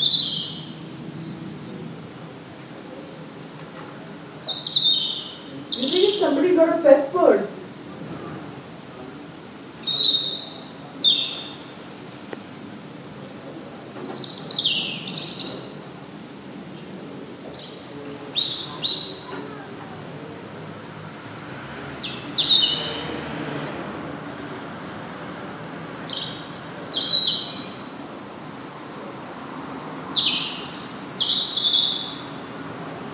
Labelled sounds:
European Robin (Erithacus rubecula)
- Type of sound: song